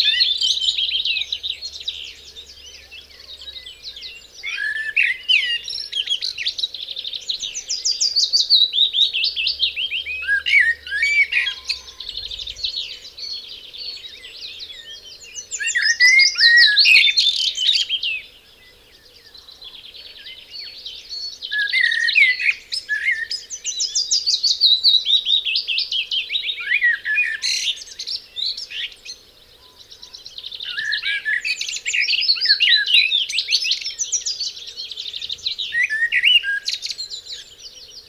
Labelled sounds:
Willow Warbler (Phylloscopus trochilus)
- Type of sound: song